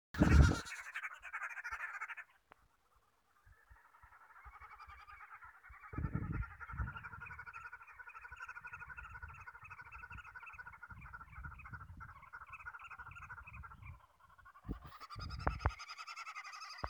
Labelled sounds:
Green Wood Hoopoe (Phoeniculus purpureus)
- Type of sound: call, territorial interaction call
- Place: kwakilusu, oloitoktok, Kenya
- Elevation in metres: 1400
- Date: 2019-05-03 08:29